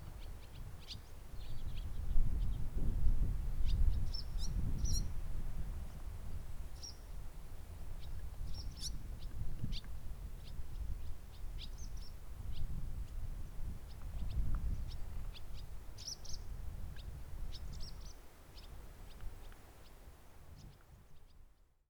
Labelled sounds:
Barn Swallow (Hirundo rustica)